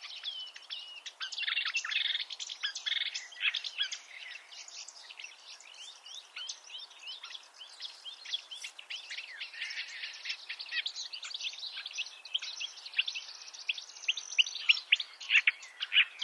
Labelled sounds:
Marsh Warbler (Acrocephalus palustris)
- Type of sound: song